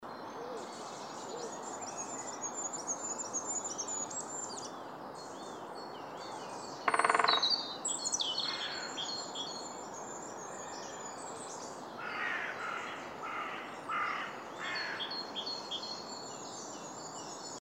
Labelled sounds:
Great Spotted Woodpecker (Dendrocopos major)
- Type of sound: song
- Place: London Borough of Barnet (near London), Greater London, England, United Kingdom
- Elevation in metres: 80
- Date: 2015-04-06 08:30